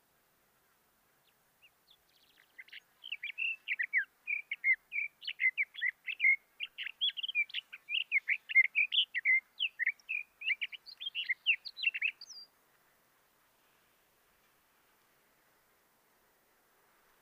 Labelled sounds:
Sage Thrasher (Oreoscoptes montanus)
- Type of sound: song